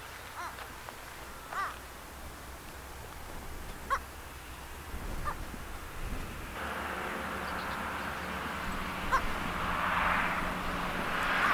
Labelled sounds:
Purple Roller (Coracias naevius)